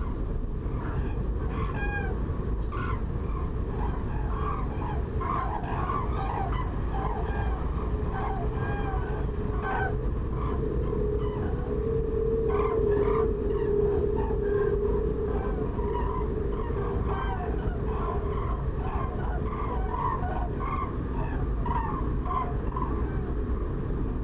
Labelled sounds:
Common Crane (Grus grus)